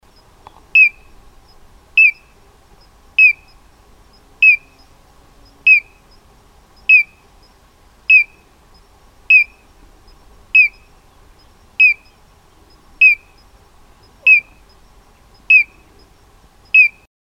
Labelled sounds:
Collared Crescentchest (Melanopareia torquata)
- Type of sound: song
- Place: São Vicente de Minas, São Vicente de Minas, Minas Gerais, Brazil
- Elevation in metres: 1500
- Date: 2010-01-15 08:10